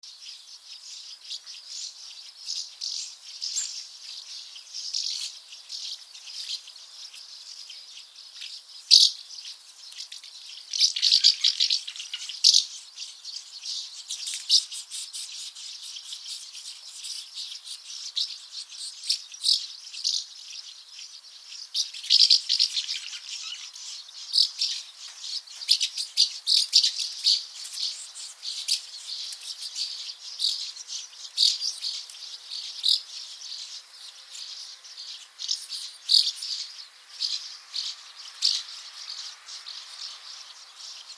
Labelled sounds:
Common House Martin (Delichon urbicum)
- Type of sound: alarm call, begging call, call, flight call, song
- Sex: female, male
- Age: juvenile
- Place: Söll, Rosenheim (near Gstadt), Oberbayern, Bayern, Germany
- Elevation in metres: 550
- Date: 2015-07-02 06:41
- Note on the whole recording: An old farmhouse with 22 intact nests side by side, nearly 2/3 of them filled with nestlings, which soon will be fledged. The others of this first brood has left their nests shortly before, as the farmer told. In this long recording are to hear different flying calls of the adults, warning calls and calls and songs of both sexes when being at the nest, and different calls and begging calls of the nestlings. Warning calls: about 00:53 and from 3:42, when a cat (4:02) appeared. Songs at nest: p.ex. 4:34, 6:41 with rel. long phrases. Shorter phrases of these non-revier singings seem to be placed between call and song